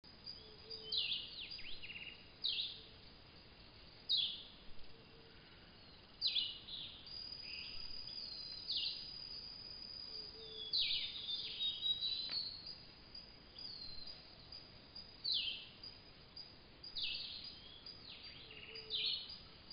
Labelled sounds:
Chivi Vireo (Vireo chivi)
- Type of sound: song
- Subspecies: griseobarbatus
- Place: Loja, Ecuador
- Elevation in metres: 480
- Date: 2014-04-22 07:30
- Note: Rainy season